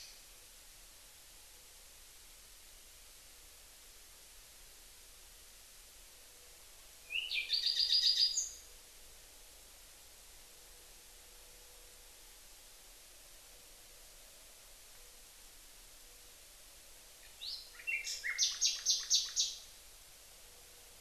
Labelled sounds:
Common Nightingale (Luscinia megarhynchos)
- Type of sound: song